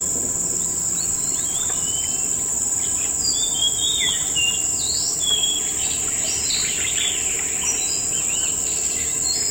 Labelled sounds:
Malaysian Blue Flycatcher (Cyornis turcosus)
- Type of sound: song
- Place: Tenegang tributary, Lower Kinabatangan River, Sabah, Borneo, Malaysia
- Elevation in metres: 10
- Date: 2013-08-22 08:00